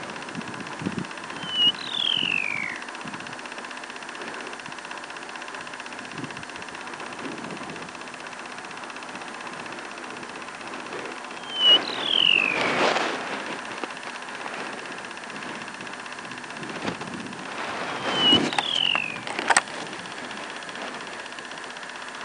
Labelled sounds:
African Rock Pipit (Anthus crenatus)
- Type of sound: song